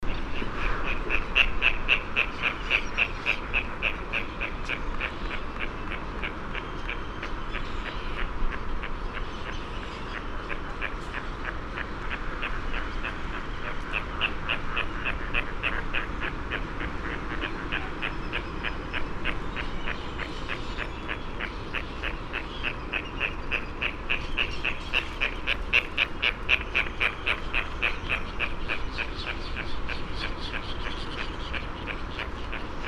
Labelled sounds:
White Tern (Gygis alba)
- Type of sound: call
- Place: Sand Island Midway Atoll, United States
- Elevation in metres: 10
- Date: 2012-03-17 05:08